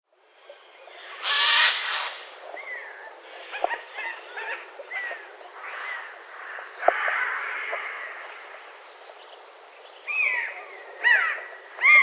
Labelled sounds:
Eurasian Jay (Garrulus glandarius)
- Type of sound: call, song
- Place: Naturpark Stromberg-Heuchelberg, Baden-Württemberg, Germany
- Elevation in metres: 400
- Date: 2013-12-30